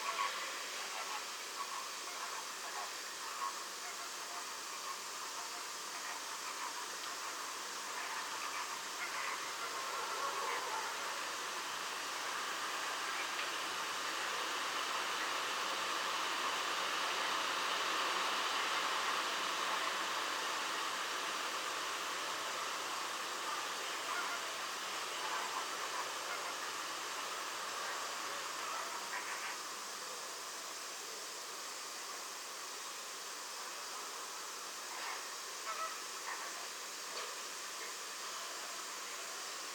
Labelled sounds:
Greater Flamingo (Phoenicopterus roseus)
- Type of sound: nocturnal flight call